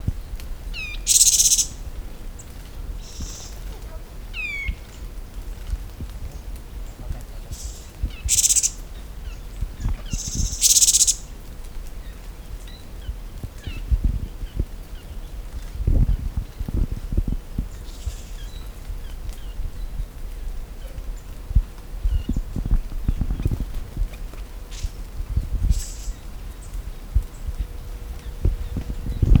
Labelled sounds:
Taiwan Barwing (Actinodura morrisoniana)
- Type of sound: call
- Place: 塔塔加大鐵杉, Taiwan
- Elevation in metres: 2700
- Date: 2023-08-11 17:42